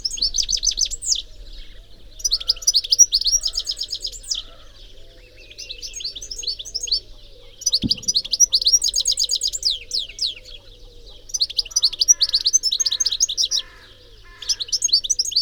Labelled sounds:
European Goldfinch (Carduelis carduelis)
- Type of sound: song
- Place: Ryedale District (near Helperthorpe), North Yorkshire, England, United Kingdom
- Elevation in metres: 80
- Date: 2011-07-10 04:54